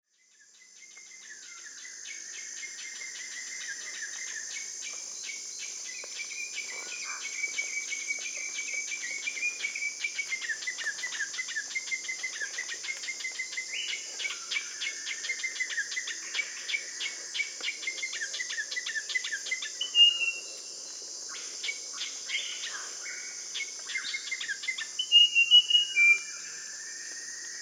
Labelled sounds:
Northern Fantail (Rhipidura rufiventris)
- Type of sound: alarm call, song
- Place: Waigeo, Raja Ampat Islands, West Papua, Indonesia
- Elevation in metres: 750
- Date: 2014-12-27 09:04